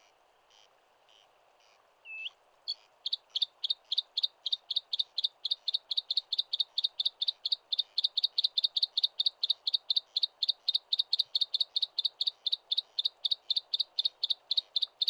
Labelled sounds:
Bluethroat (Luscinia svecica)
- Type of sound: song